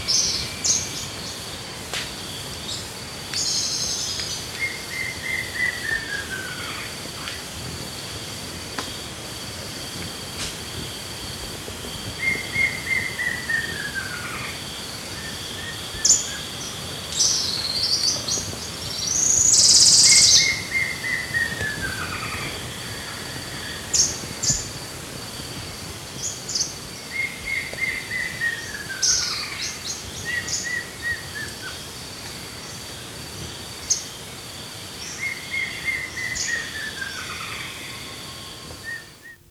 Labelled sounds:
Marble-faced Bristle Tyrant (Pogonotriccus ophthalmicus)
- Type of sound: call